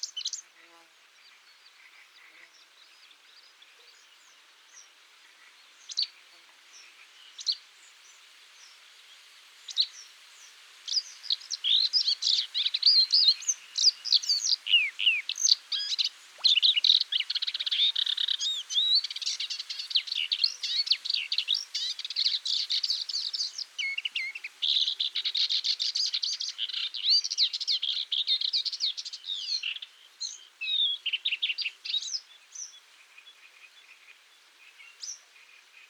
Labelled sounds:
Paddyfield Warbler (Acrocephalus agricola)
- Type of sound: song